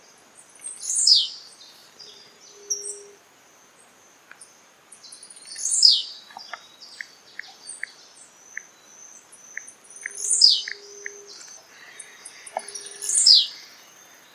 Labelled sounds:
Blue-black Grassquit (Volatinia jacarina)
- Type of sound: song
- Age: adult
- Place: Silvânia, Goiás, Floresta Nacional de Silvânia., Brazil
- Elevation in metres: 950
- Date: 2022-03-11 9:35